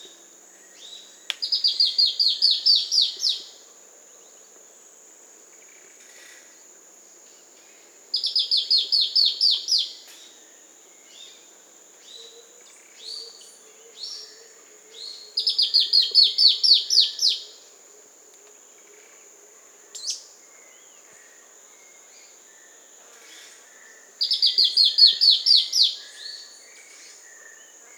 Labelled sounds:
Black-throated Antbird (Myrmophylax atrothorax)
- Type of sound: song
- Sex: male
- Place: El Eden, Orellana, Orellana, Ecuador
- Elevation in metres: 240
- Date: 2022-01-11 08:30